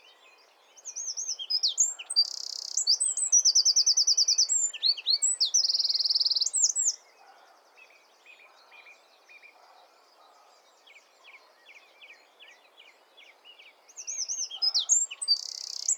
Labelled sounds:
Eurasian Wren (Troglodytes troglodytes)
- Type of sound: song